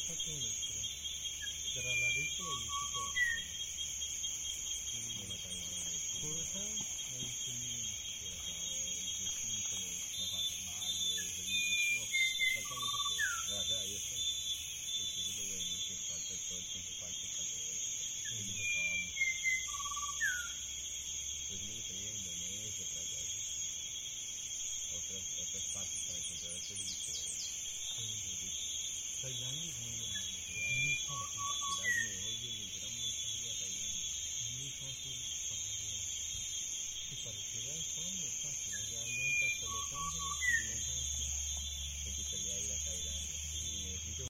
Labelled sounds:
Antioquia Wren (Thryophilus sernai)
- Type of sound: song